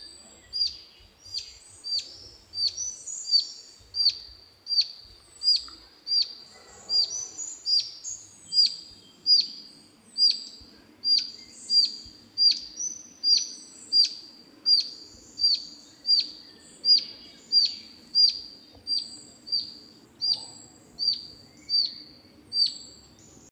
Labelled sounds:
Collared Flycatcher (Ficedula albicollis)